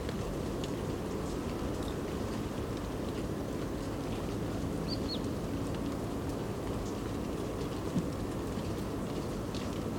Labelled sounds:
Wood Sandpiper (Tringa glareola)
- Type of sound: flight call, nocturnal flight call
- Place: Chesterton, Cambridge, United Kingdom
- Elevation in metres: 10
- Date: 2019-08-12 00:08